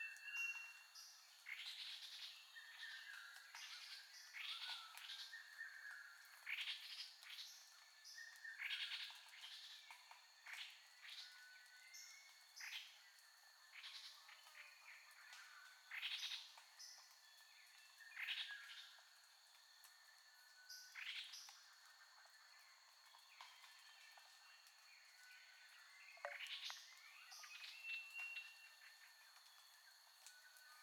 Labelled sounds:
White-throated Greenbul (Phyllastrephus albigularis)
- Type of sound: call